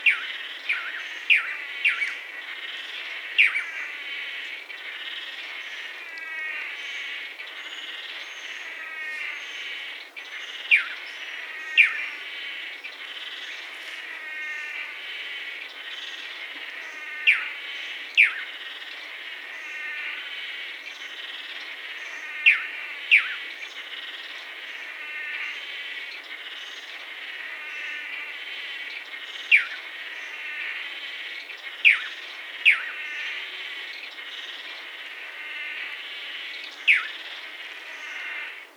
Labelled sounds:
Blue Manakin (Chiroxiphia caudata)
- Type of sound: Lekking display